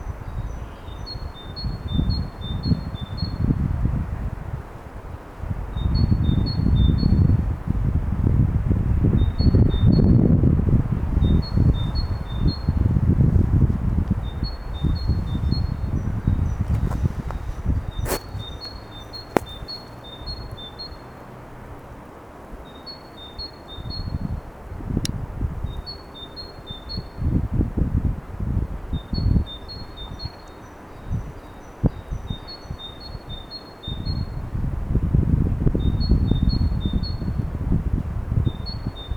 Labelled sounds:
Great Tit (Parus major)
- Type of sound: song